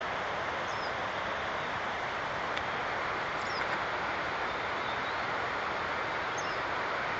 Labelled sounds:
Black Phoebe (Sayornis nigricans)
- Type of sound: call
- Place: Santo Domingo, Mérida, Venezuela
- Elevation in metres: 1600
- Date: 2011-03-06